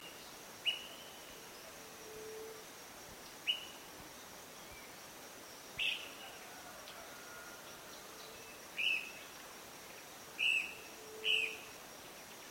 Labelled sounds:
Brown-crested Flycatcher (Myiarchus tyrannulus)
- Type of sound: call, song
- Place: RSP Quelantaro., Nicaragua
- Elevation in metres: 130
- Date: 2016-10-13 06:30